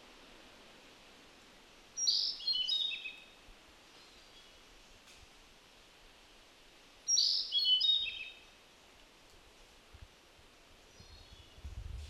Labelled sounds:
Black-headed Nightingale-Thrush (Catharus mexicanus)
- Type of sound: song